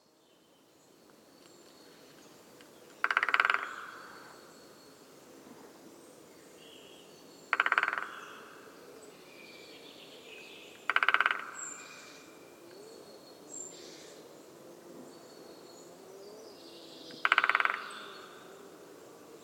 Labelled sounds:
Great Spotted Woodpecker (Dendrocopos major)
- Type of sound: drumming
- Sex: male
- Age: adult
- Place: Måsalycke Mosse, Stenvägen, S:t Olof, Simrishamns kommun, Sweden
- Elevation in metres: 120
- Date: 2024-03-20 15:00
- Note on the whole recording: SNR 51db (ISO/ITU). Audacity: highpass filter + normalizing